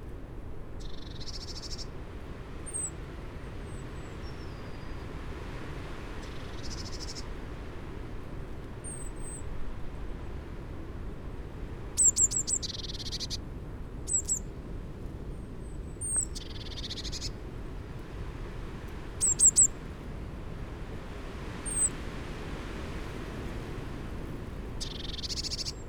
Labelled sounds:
Eurasian Blue Tit (Cyanistes caeruleus)
- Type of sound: call